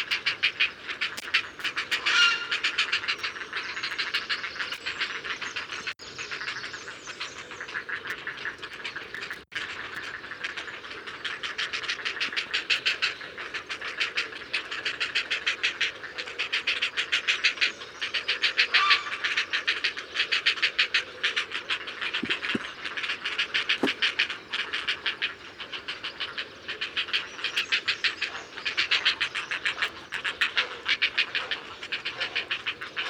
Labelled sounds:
Grey Heron (Ardea cinerea)
- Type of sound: call